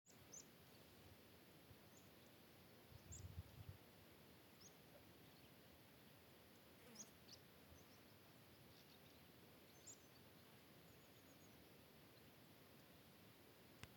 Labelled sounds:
Meadow Pipit (Anthus pratensis)
- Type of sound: call, flight call
- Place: San Giovanni in Fiore, Province of Cosenza, Calabria, Italy
- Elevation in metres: 600
- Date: 2022-12-30 10:30